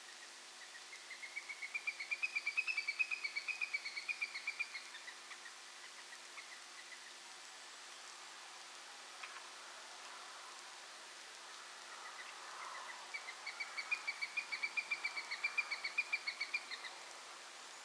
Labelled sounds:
Little Grebe (Tachybaptus ruficollis)
- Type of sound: call, song
- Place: Nyköping Municipality, Södermanlands län, Sweden
- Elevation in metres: 30
- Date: 2022-07-25 00:31